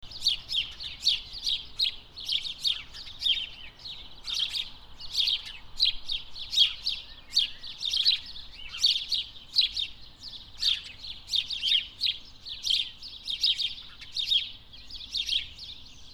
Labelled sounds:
House Sparrow (Passer domesticus)
- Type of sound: call
- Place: Saxony (near Bad Düben), Leipzig, Sachsen, Germany
- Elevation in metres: 90
- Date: 2016-04-16 07:00
- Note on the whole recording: A flock in a dense bush